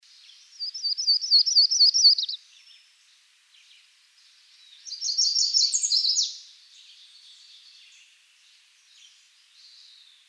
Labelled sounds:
Myrtle Warbler (Setophaga coronata)
- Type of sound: song
- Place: Beatton Provincial Park, British Columbia, Canada
- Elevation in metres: 700
- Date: 2014-06-18 06:21
- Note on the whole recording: singing from a high, exposed perch, or I might not believe it (seems a rather strange song, but fades at end like Yellow-rumped); Individual No 2 recorded here